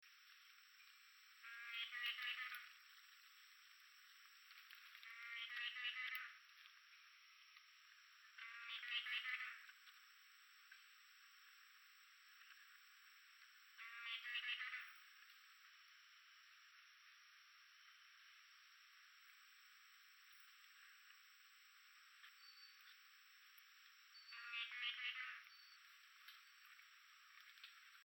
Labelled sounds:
Saffron-crested Tyrant-Manakin (Neopelma chrysocephalum)
- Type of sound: song
- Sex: male
- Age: adult
- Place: Kenke, Reserva Flor de Inirida - Inírida, Guainia, Colombia
- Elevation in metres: 110
- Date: 2021-02-08 08:30
- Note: Macho adulto a mediana altura vocalizando territorialmente, luego subió a dosel medio en bosque tropical húmedo de arenas blancas